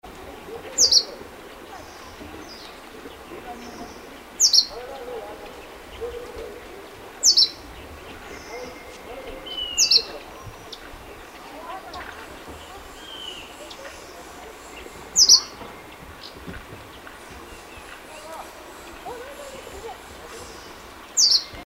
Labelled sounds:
Rufous-vented Yuhina (Yuhina occipitalis)
- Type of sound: call
- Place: Lamperi Royal Botanical Park, Bhutan
- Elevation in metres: 2800
- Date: 2012-11-06 13:30